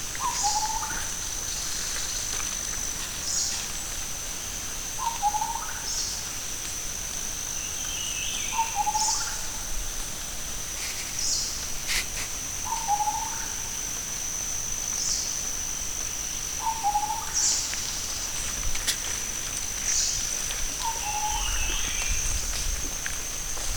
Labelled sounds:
Indian Scimitar Babbler (Pomatorhinus horsfieldii)
- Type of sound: call